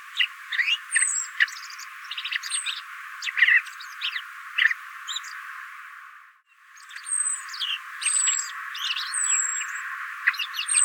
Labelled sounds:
Common Blackbird (Turdus merula)
- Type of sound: subsong